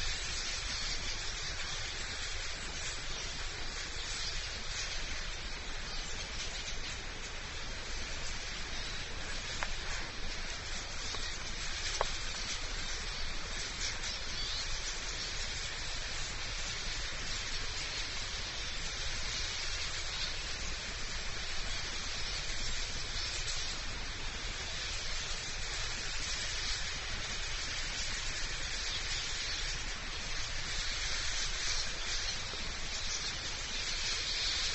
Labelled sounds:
Brambling (Fringilla montifringilla)
- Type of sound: call